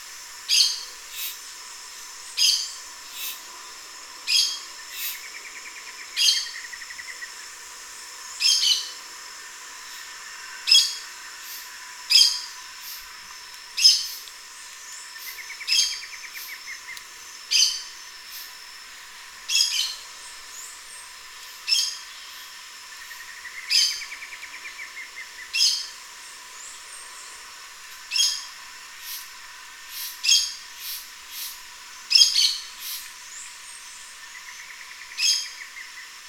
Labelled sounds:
Yellow-chevroned Parakeet (Brotogeris chiriri)
- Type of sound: song